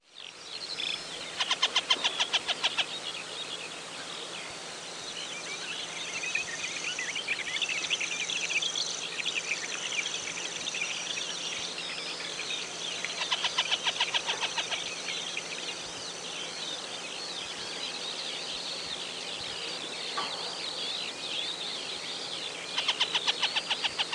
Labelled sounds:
Booted Warbler (Iduna caligata)
- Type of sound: song
- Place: Obnitsa, Võru maakond, Estonia
- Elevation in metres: 100
- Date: 2020-06-28 05:00